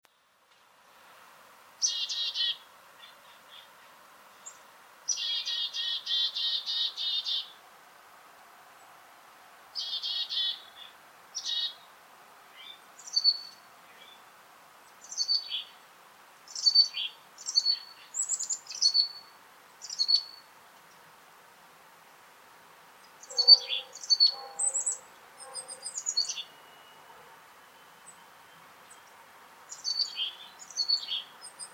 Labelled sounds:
Black-capped Chickadee (Poecile atricapillus)
- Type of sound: call
- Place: 2310 North Wygant Street, North Portland, Multnomah County, Oregon, United States
- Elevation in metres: 60
- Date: 2018-08-11 13:39